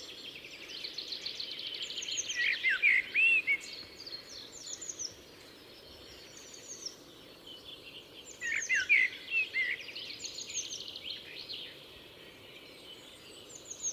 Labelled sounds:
Common Blackbird (Turdus merula)